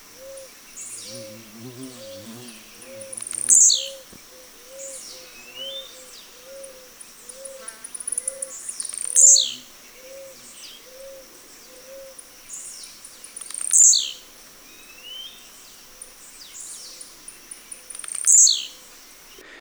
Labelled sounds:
Blue-black Grassquit (Volatinia jacarina)
- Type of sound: canto